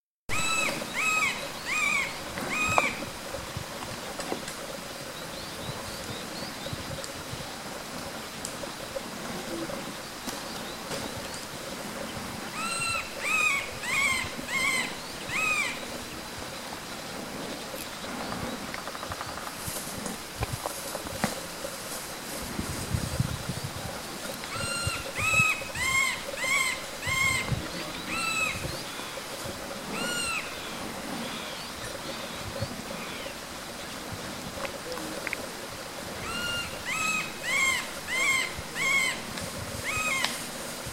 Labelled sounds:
Middle Spotted Woodpecker (Dendrocoptes medius)
- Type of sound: song
- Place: Syunik Province, Armenia
- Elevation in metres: 1380
- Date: 2018-02-06 10:00